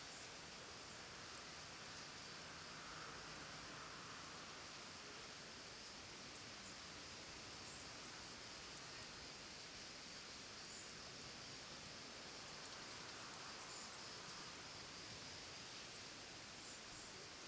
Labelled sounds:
Mediterranean Flycatcher (Muscicapa tyrrhenica)
- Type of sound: call